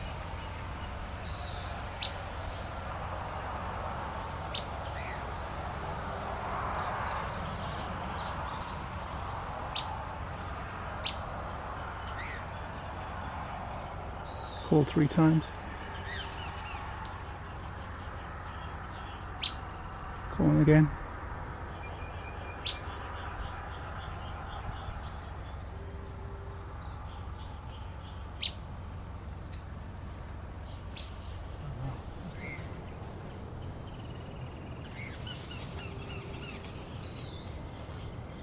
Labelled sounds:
Willow Flycatcher (Empidonax traillii)
- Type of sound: call
- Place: Fort Rosecrans National Cemetery, Point Loma, San Diego County, California, United States
- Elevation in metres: 100
- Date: 2015-05-30 09:00